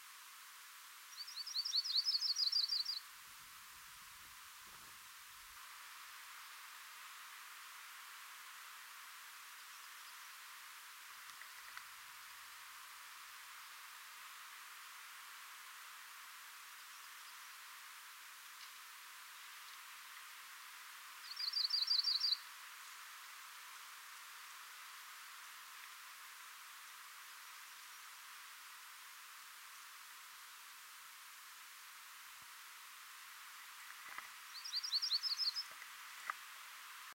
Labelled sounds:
Myrtle Warbler (Setophaga coronata)
- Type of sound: song